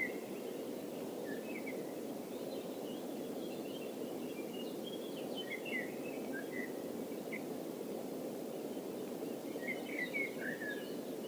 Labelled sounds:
Common Blackbird (Turdus merula)
- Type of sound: song